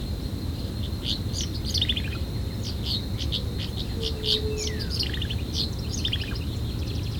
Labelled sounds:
White-rumped Swallow (Tachycineta leucorrhoa)
- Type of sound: alarm call
- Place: Victoria, Entre Ríos, Argentina
- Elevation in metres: 10
- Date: 2019-12-03 09:30